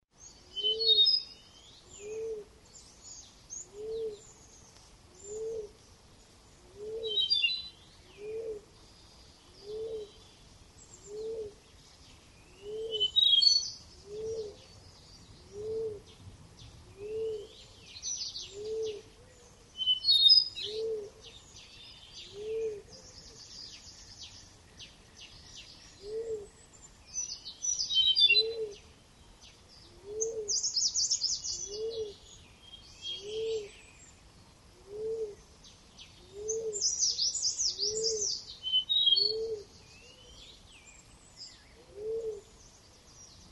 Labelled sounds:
White-tailed Robin (Myiomela leucura)
- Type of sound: call
- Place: Kolbong Forest, Darjeeling, West Bengal, India
- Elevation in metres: 2200
- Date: 2016-05-26 08:09